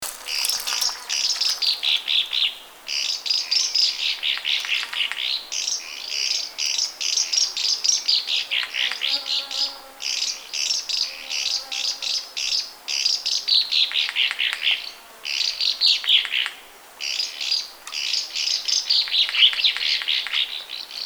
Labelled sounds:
White-crested Helmetshrike (Prionops plumatus)
- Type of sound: call
- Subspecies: poliocephalus
- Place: Dzalamyama - s of lodge nr dambo, Central Region, Malawi
- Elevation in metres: 1200
- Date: 2015-11-26 14:35